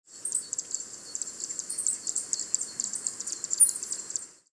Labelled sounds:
Meadow Bunting (Emberiza cioides)
- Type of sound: call
- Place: Tonegawa, Chiba Prefecture, Japan
- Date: 2015-05-16 12:00